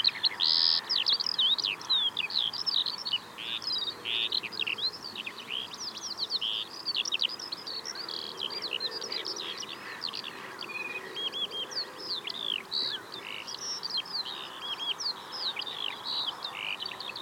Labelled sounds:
Eurasian Skylark (Alauda arvensis)
- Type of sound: song